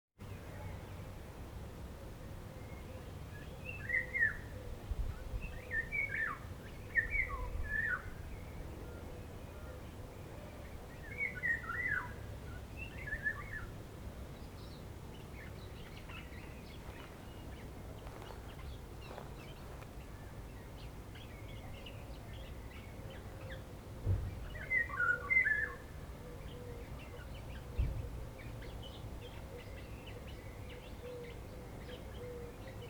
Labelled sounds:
Eurasian Golden Oriole (Oriolus oriolus)
- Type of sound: call
- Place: Le Tignet, Alpes-Maritimes, Provence-Alpes-Côte d'Azur, France
- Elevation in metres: 240
- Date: 2020-06-20 16:30